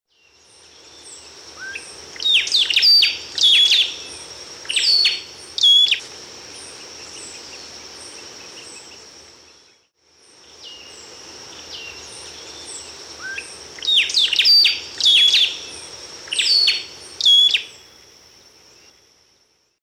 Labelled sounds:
Scrub Blackbird (Dives warczewiczi)
- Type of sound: song
- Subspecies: warczewiczi
- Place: Santo Domingo: 'Tinalandia', Ecuador
- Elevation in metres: 800